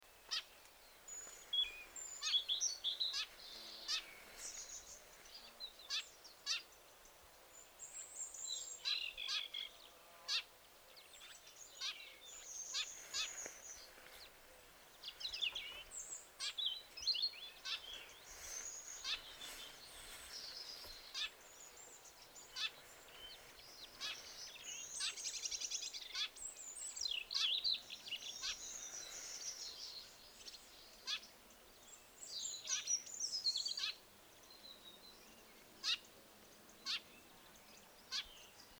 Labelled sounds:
Eurasian Tree Sparrow (Passer montanus)
- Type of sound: call
- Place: Riachos, Torres Novas, Santarém, Portugal
- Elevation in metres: 10
- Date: 2016-10-22 11:00
- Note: Habitat: Fraxinus angustifolia